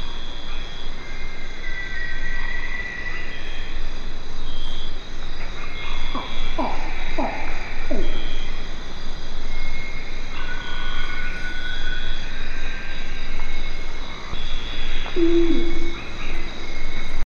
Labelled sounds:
Papuan Eagle (Harpyopsis novaeguineae)
- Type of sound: song